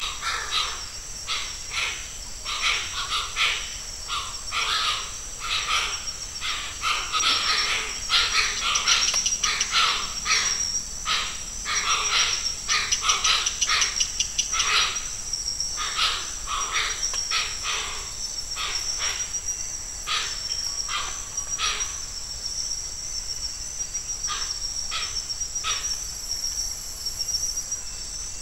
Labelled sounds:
Hoatzin (Opisthocomus hoazin)
- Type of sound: call
- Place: Balneario Subucual, Sucre, Venezuela
- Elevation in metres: 0
- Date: 2003-07-29 18:00
- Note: ID certainty 100%. (Archiv. tape 173 side B track 25 seq. A)